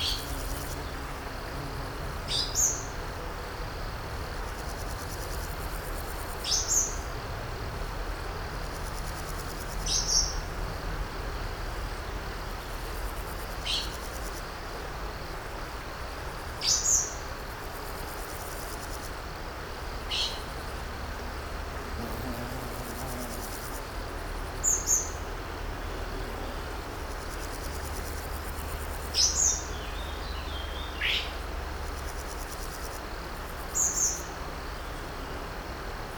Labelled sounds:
Spotted Flycatcher (Muscicapa striata)